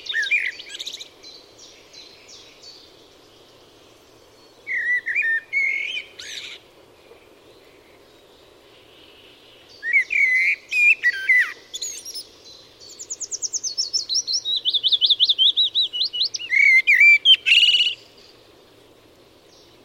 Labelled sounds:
Common Blackbird (Turdus merula)
- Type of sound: song